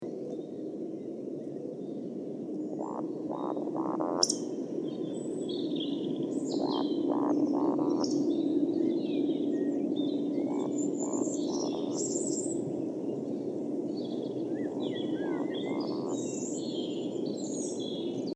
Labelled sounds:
Eurasian Woodcock (Scolopax rusticola)
- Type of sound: song
- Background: Merel)
- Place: Waharday, Luxembourg, Belgium
- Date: 2007-05-12 21:25